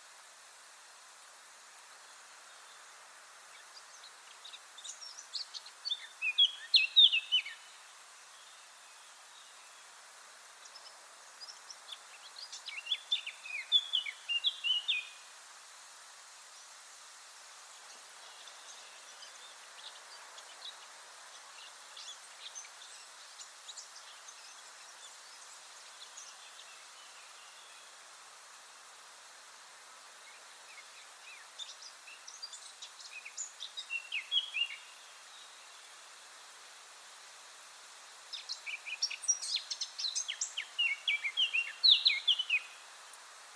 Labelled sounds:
Eurasian Blackcap (Sylvia atricapilla)
- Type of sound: song